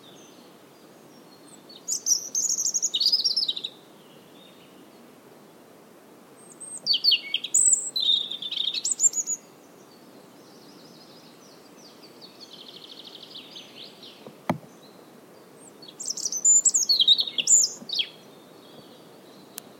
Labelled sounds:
European Robin (Erithacus rubecula)
- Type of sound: song